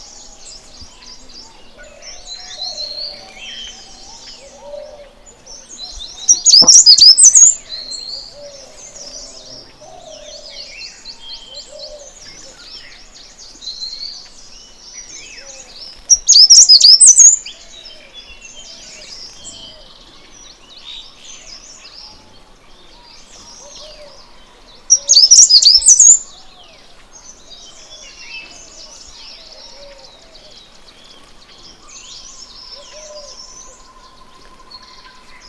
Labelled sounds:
Grey-hooded Warbler (Phylloscopus xanthoschistos)
- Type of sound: song